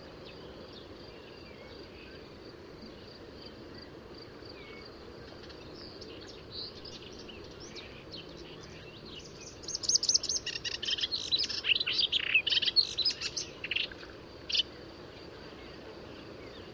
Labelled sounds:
Melodious Warbler (Hippolais polyglotta)
- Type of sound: song